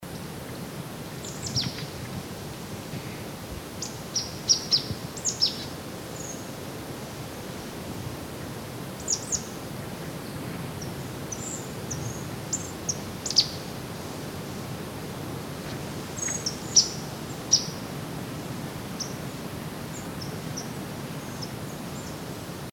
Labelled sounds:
Marsh Tit (Poecile palustris)
- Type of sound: call
- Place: Frederiksdal, Denmark
- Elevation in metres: 5
- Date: 1983-01-01
- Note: Tape ref. 1A 474-476